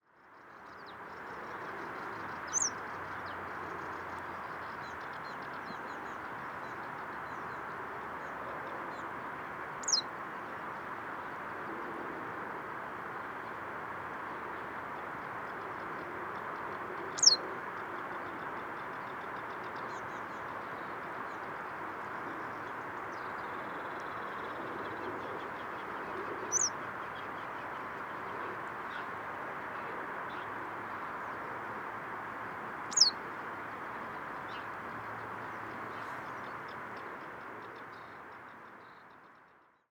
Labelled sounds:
Western Yellow Wagtail (Motacilla flava)
- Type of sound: call
- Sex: male
- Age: adult
- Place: Fysingen, Sigtuna Municipality, Stockholms län, Sweden
- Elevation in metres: 0
- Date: 2023-05-21 11:00